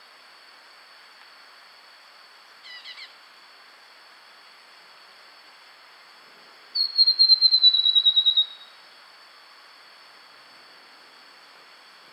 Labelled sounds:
Grey-throated Babbler (Stachyris nigriceps)